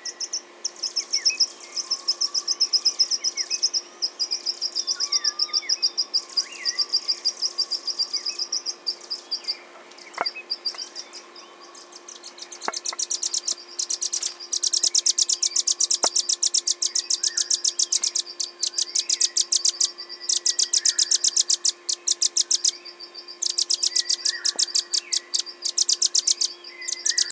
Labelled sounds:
Manipur Fulvetta (Fulvetta manipurensis)